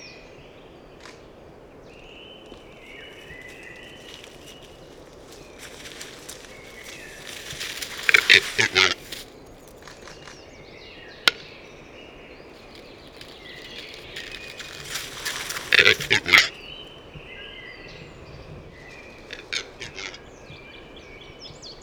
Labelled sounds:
Western Capercaillie (Tetrao urogallus)
- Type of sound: song